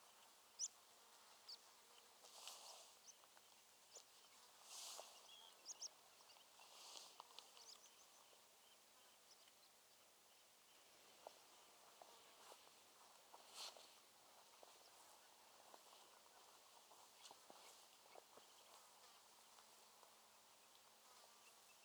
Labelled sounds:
Snow Bunting (Plectrophenax nivalis)